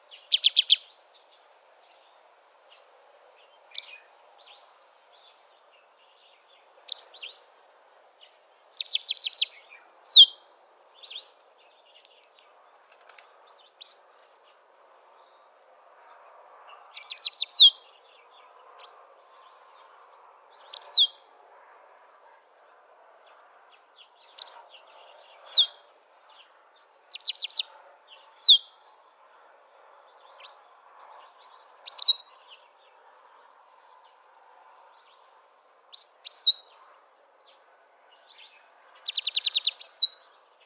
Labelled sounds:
Cape Wagtail (Motacilla capensis)
- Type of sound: song
- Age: adult
- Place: 12 Willeton Road (near Makhanda), Western District, Eastern Cape, South Africa
- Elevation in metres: 600
- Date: 2023-03-27 07:00
- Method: in the hand
- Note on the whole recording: Three Cape Wagtails were sitting on a roof and singing in the early morning on a warm autumn morning. One was singing the most and that was probably the male